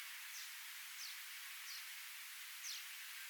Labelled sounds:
Common House Martin (Delichon urbicum)
- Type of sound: flight call
- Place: Bremerhaven, Bremen, Germany
- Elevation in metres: 10
- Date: 2019-08-09 00:00